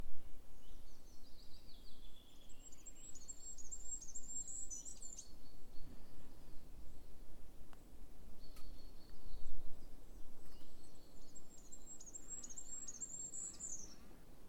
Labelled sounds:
Goldcrest (Regulus regulus)
- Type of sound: song
- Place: Scarborough District (near Sawdon), North Yorkshire, England, United Kingdom
- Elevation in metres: 200
- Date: 2022-05-11 12:30